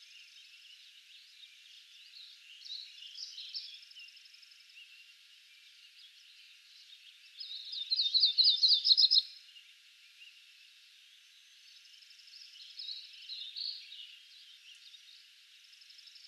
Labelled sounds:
Audubon's Warbler (Setophaga auduboni)
- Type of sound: song